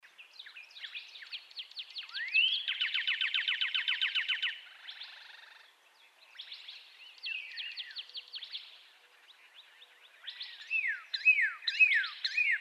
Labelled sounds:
Pyrrhuloxia (Cardinalis sinuatus)
- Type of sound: song
- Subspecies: sinuatus
- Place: Portal, Arizona, United States
- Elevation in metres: 1400
- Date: 2015-05-21 04:48
- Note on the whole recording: counter-singing to another that started 90 degrees off and became 30-40 degrees off, doing much syallable matching although not always, from a high though not really exposed perch in mesquites; divided recording, this is the second part